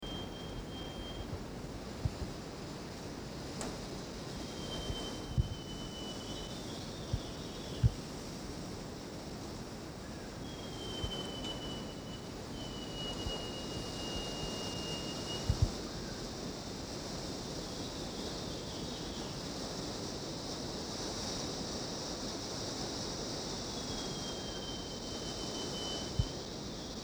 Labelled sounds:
Papuan Scrub Robin (Drymodes beccarii)
- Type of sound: song
- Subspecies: beccarii
- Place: Varirata National Park, National Capital District, Papua New Guinea
- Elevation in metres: 800
- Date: 1994-04-03